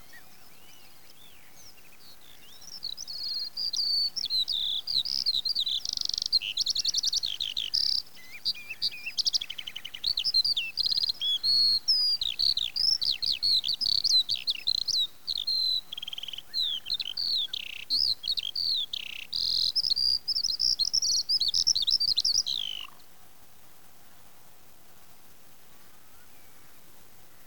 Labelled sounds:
Eurasian Skylark (Alauda arvensis)
- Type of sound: dawn song
- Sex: male
- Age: adult
- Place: Tacumshin Lake (East End), County Wexford, Ireland
- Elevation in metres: 0
- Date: 2024-04-21 07:00